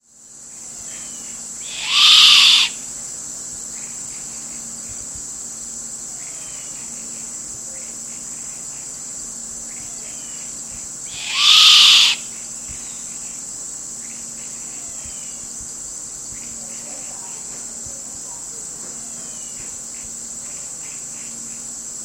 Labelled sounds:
Great Horned Owl (Bubo virginianus)
- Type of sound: call
- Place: Fazenda Santa Tereza, Rio Pixaim, Mato Grosso, Brazil
- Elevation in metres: 110
- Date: 2012-03-25 19:00